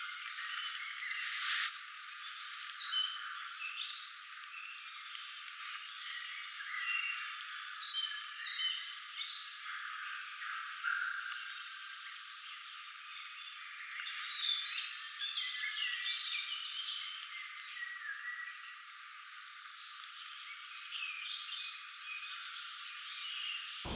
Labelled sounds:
Collared Flycatcher (Ficedula albicollis)
- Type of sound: song